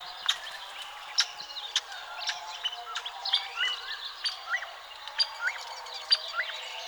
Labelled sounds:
Groove-billed Ani (Crotophaga sulcirostris)
- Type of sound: call
- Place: San agustin Etla, Pequeña colina, Mexico
- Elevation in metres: 1700
- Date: 2020-04-05 07:30
- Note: wildtronics mono amplified TAscam Dr05 Aufilter and Normalized -10db